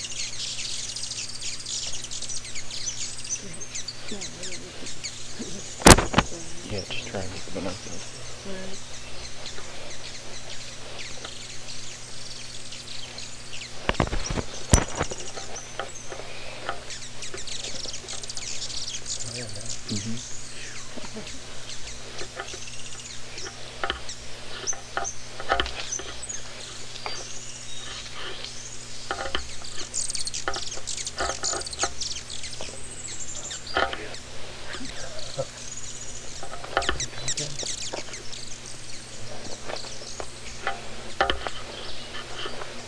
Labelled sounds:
Fiery-throated Hummingbird (Panterpe insignis)
- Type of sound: call